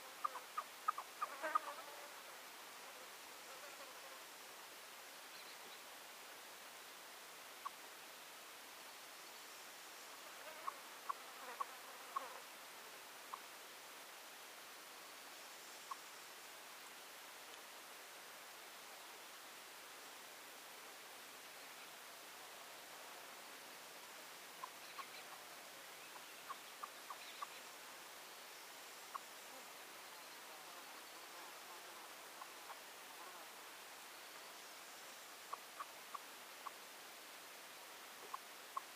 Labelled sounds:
Red-legged Partridge (Alectoris rufa)
- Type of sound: call